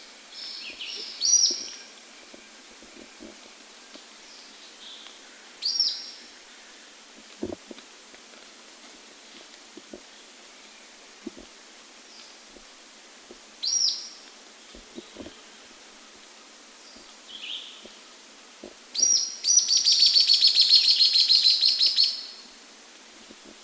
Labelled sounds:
Social Flycatcher (Myiozetetes similis)